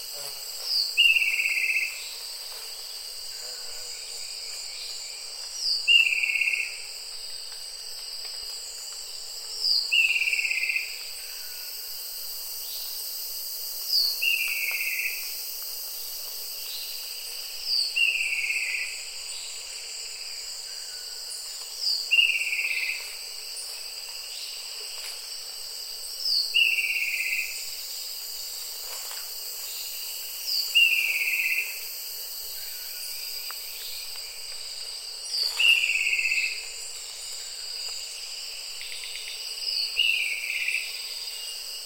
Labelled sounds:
Trilling Gnatwren (Ramphocaenus melanurus)
- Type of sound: call
- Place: Alto Japurá, margem esquerda., Brazil
- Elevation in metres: 120
- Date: 2014-09-18 08:00